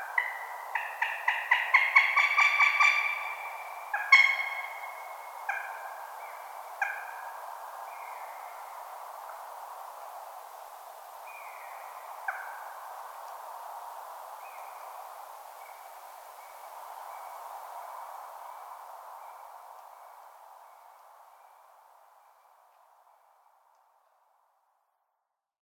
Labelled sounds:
Northern Goshawk (Accipiter gentilis)